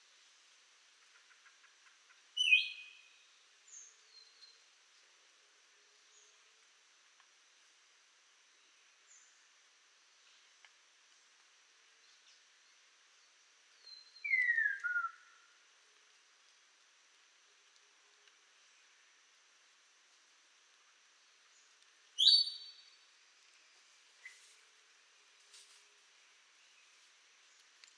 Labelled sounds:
Long-tailed Manakin (Chiroxiphia linearis)
- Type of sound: call